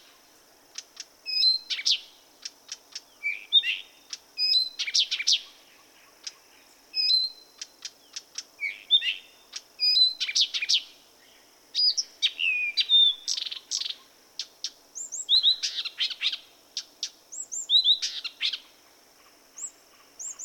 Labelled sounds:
Blyth's Reed Warbler (Acrocephalus dumetorum)